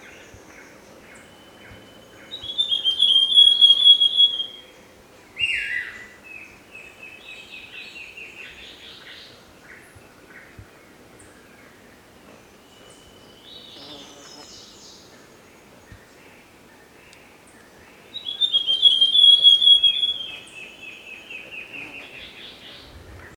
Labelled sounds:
Amazonian Grosbeak (Cyanoloxia rothschildii)
- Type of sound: song